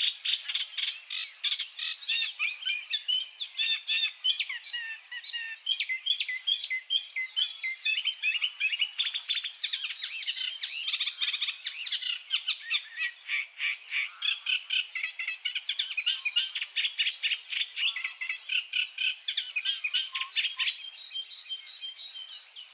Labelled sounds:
Eurasian Reed Warbler (Acrocephalus scirpaceus)
- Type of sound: song